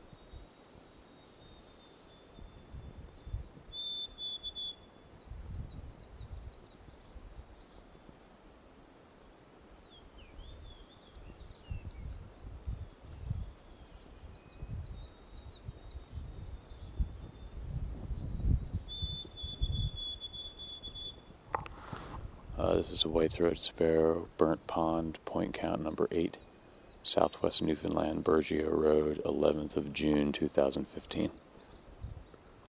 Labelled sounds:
White-throated Sparrow (Zonotrichia albicollis)
- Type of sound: song